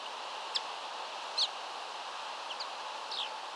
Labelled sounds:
Common Linnet (Linaria cannabina)
- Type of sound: call, flight call, various calls
- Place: Vic-la-Gardiole, Hérault, Occitanie, France
- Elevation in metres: 0
- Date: 2018-04-02 07:00